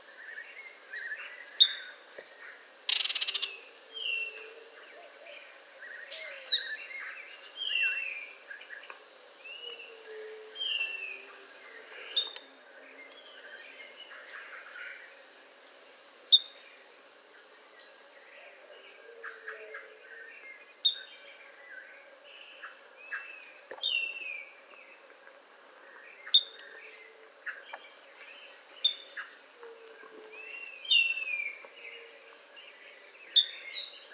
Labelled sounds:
Streak-backed Oriole (Icterus pustulatus)